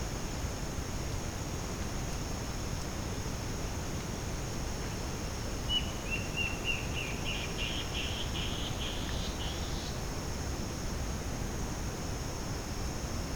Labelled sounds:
Yellow-breasted Warbling Antbird (Hypocnemis subflava)
- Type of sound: song